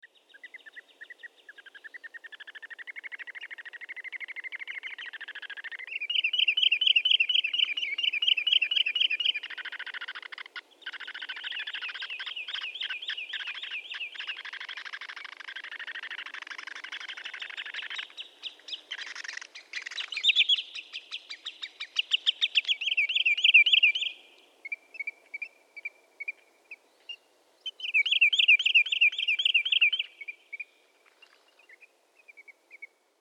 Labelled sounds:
Wood Sandpiper (Tringa glareola)
- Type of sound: call, song
- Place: Isojänkä, Inari, Lapland, Finland
- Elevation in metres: 170
- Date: 1995-06-13 04:30